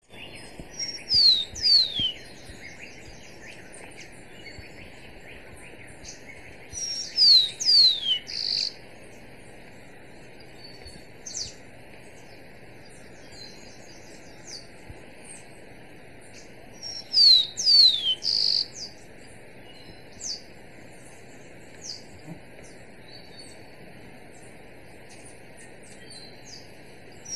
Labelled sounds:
Rufous-collared Sparrow (Zonotrichia capensis)
- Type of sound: song
- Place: Bellavista, Pichincha, Ecuador
- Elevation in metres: 2300
- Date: 2013-03-06 09:30